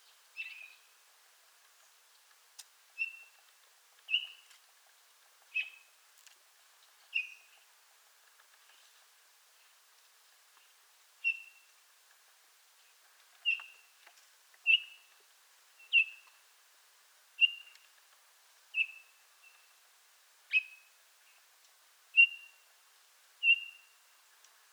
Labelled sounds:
Townsend's Solitaire (Myadestes townsendi)